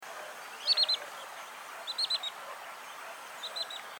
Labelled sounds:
Wood Sandpiper (Tringa glareola)
- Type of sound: call
- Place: Xuwen, Zhanjiang, Guangdong Province, China
- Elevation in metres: 0
- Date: 2022-10-30 07:43